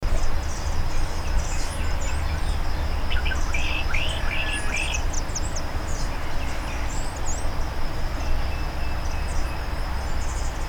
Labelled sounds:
Madagascar Swamp Warbler (Acrocephalus newtoni)
- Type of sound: song
- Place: Antananarivo, Analamanga, Faritanin' Antananarivo, Madagascar
- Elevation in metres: 1300
- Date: 2021-01-02 09:25